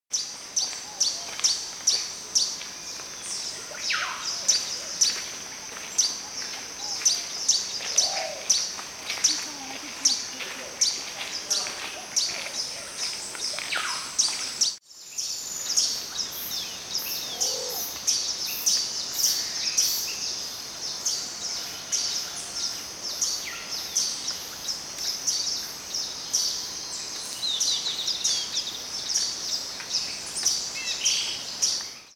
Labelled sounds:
Brown Violetear (Colibri delphinae)
- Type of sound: call
- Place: Napo Road, Hatun Sumaku, Cantón Archidona, Provincia de Napo, Ecuador
- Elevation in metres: 1400
- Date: 2014-11-07 10:16